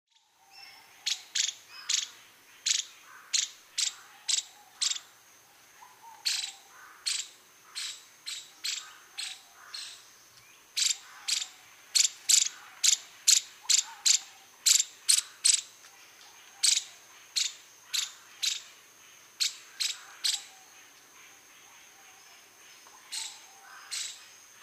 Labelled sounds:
White-browed Antbird (Myrmoborus leucophrys)